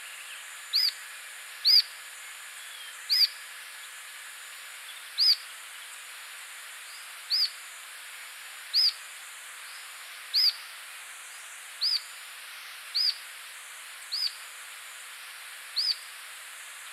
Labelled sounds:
Rough-legged Tyrannulet (Phyllomyias burmeisteri)